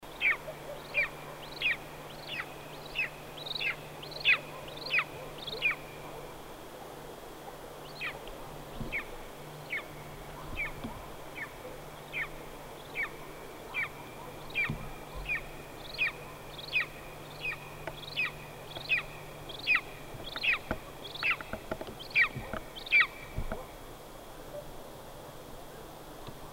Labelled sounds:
Golden Eagle (Aquila chrysaetos)
- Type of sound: begging call, flight call
- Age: juvenile
- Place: Câmpulung Moldovenesc, Județul Suceava, Romania
- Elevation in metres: 1100
- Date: 2013-10-23 16:00
- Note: Juvenile in flight accompanied by parents